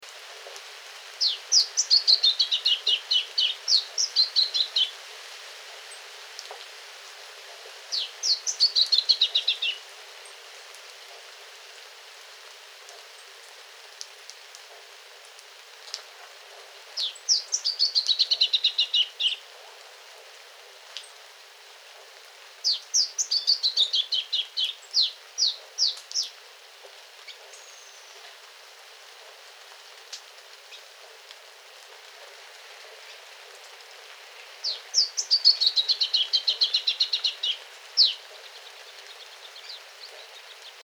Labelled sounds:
Southern Yellowthroat (Geothlypis velata)
- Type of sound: song
- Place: Parna Caparaó, Alto Caparaó, Minas Gerais, Brazil
- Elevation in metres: 2197
- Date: 2016-10-29 16:30